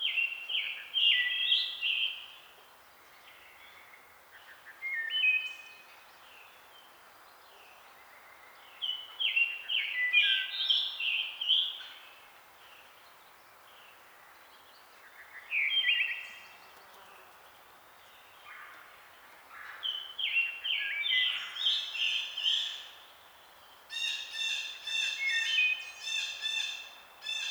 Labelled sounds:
Scarlet Tanager (Piranga olivacea)
- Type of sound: song
- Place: Mike Long's Woods Road, Page County, Virginia, United States
- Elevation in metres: 280
- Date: 2023-05-10 12:51